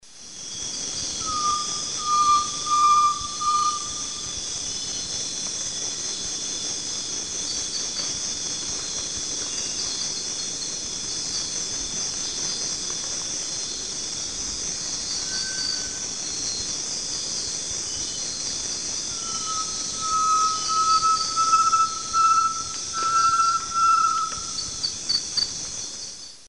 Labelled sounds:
Great Tinamou (Tinamus major)
- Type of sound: song
- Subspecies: peruvianus
- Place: Sucumbíos: 'La Selva Jungle Lodge', n bank Río Napo, Ecuador
- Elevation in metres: 230
- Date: 1992-01-22 18:30